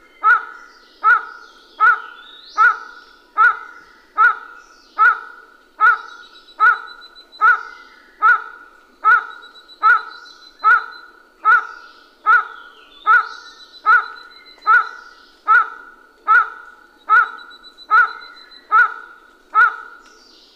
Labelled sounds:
Highland Tinamou (Nothocercus bonapartei)
- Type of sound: song